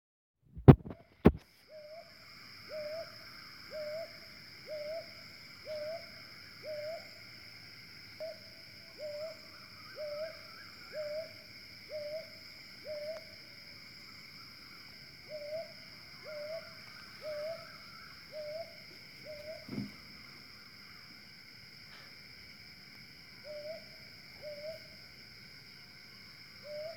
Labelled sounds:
Brown Hawk-Owl (Ninox scutulata)
- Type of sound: call
- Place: Killannur, Thrissur, Kerala, India
- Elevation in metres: 30
- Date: 2016-12-26 03:00